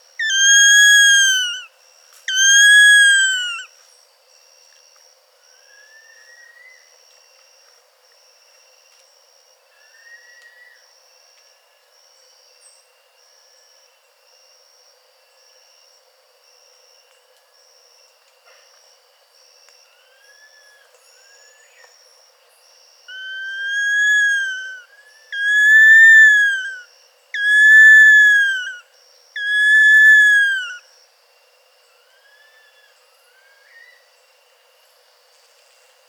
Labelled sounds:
Long-billed Woodcreeper (Nasica longirostris)
- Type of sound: song